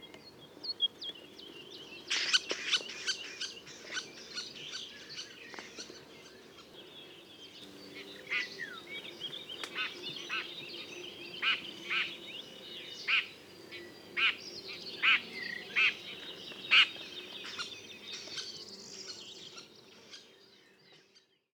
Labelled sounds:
Red-backed Shrike (Lanius collurio)